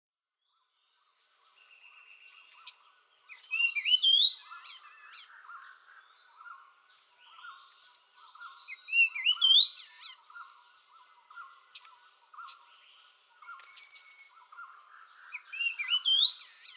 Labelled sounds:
Yunnan Fulvetta (Alcippe fratercula)
- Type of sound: song
- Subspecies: fratercula
- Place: Tambon Khlong Nam Lai, Amphoe Khlong Lan, Chang Wat Kamphaeng Phet, Thailand
- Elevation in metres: 1300
- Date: 2016-02-19 07:00